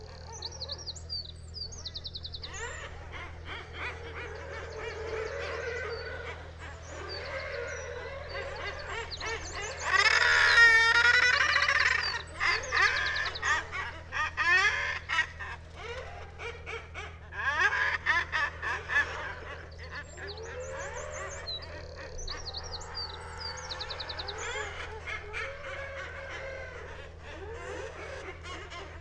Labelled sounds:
Common Murre (Uria aalge)
- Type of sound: call
- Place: Wicklow, County Wicklow, Ireland
- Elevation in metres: 0
- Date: 2022-05-03 5:30